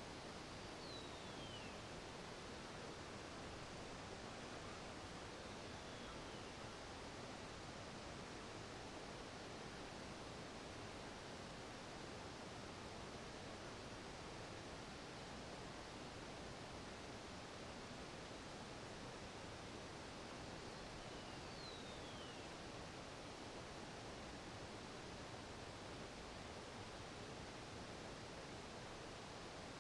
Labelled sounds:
Tawny Fish Owl (Ketupa flavipes)
- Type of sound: call